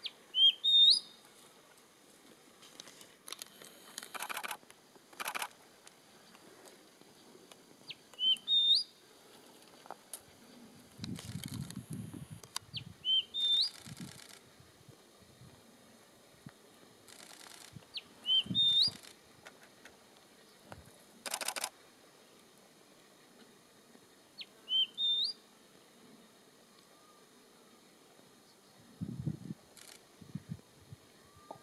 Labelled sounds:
Southern Scrub Robin (Drymodes brunneopygia)
- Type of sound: song